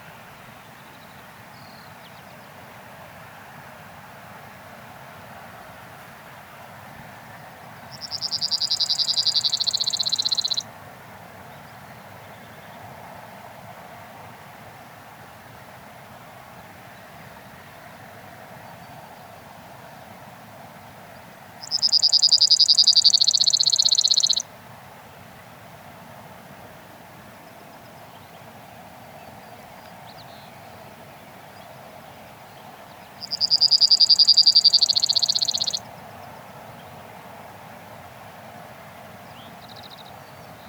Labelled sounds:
Brewer's Sparrow (Spizella breweri)
- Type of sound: song